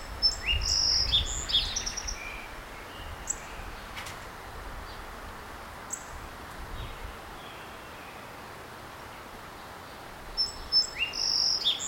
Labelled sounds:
Song Sparrow (Melospiza melodia)
- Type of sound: song